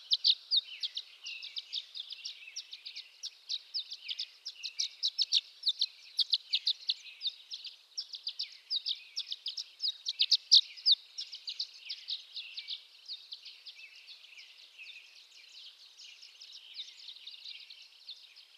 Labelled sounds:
Violet-green Swallow (Tachycineta thalassina)
- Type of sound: dawn song